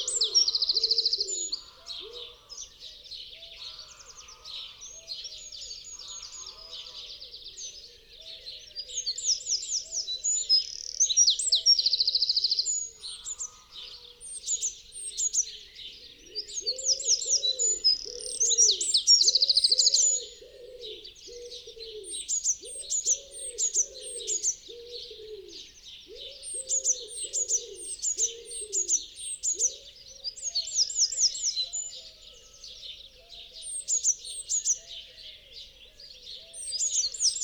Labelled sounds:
Eurasian Wren (Troglodytes troglodytes)
- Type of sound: song